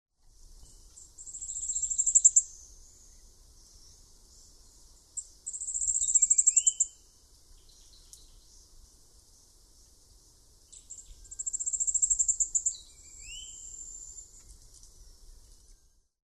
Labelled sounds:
Appert's Tetraka (Xanthomixis apperti)
- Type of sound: song
- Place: Zombitse-Vohibasia National Park, Toliara, Madagascar
- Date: 2012-10-19 06:00